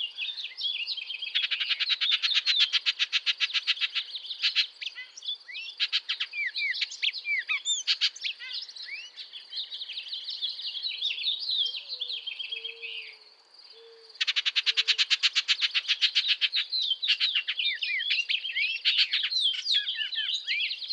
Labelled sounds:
Bullock's Oriole (Icterus bullockii)